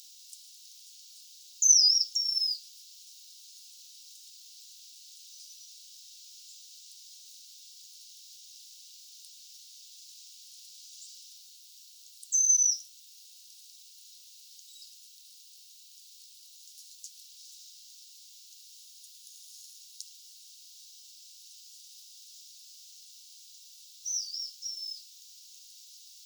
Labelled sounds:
Greenish Elaenia (Myiopagis viridicata)
- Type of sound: subsong
- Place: San Agustín Etla, San Agustín Etla, Oaxaca, Mexico
- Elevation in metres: 1800
- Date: 2022-10-31 08:24